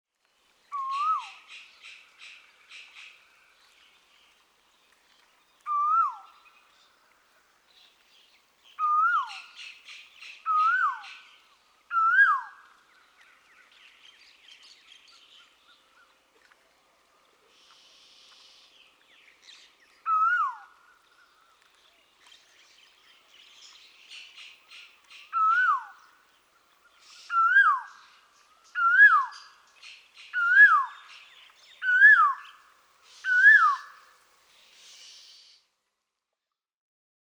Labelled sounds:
Asian Koel (Eudynamys scolopaceus)
- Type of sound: song
- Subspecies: malayanus
- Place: Tambon Laem Phak Bia, Amphoe Ban Laem, Chang Wat Phetchaburi, Thailand
- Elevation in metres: 0
- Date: 2016-02-13 17:30